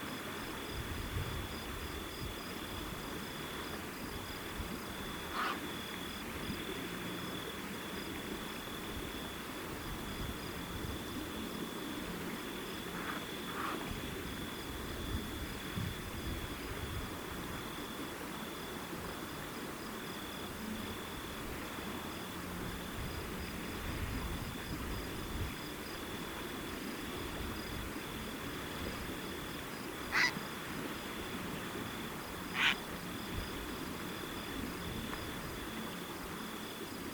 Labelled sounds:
Grey Heron (Ardea cinerea)